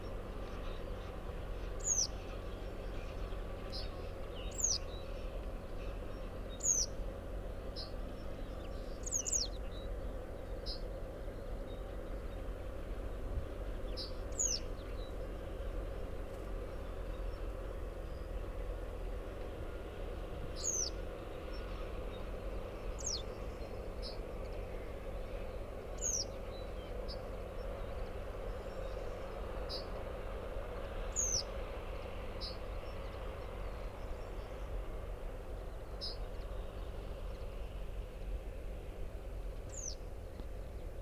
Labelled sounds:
Western Yellow Wagtail (Motacilla flava)
- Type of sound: call
- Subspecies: flavissima
- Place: Ryedale District (near Helperthorpe), North Yorkshire, England, United Kingdom
- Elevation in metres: 90
- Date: 2018-05-05 07:36